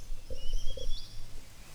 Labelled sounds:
Peruvian Tyrannulet (Zimmerius viridiflavus)
- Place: La Banda de Shilcayo (near Tarapoto), San Martin, San Martin, Peru
- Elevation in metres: 1000
- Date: 2021-12-11 07:30